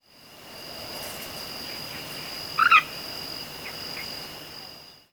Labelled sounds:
Common Moorhen (Gallinula chloropus)
- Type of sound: call, nocturnal, bisyllabic call
- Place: Marjal dels Moros (Sagunt), Valencia, Comunidad Valenciana, Spain
- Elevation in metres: 0
- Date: 2020-06-18 00:41